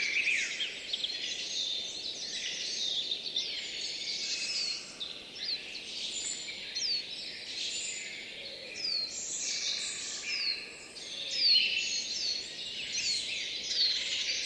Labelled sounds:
Lesser Spotted Woodpecker (Dryobates minor)
- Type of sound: drumming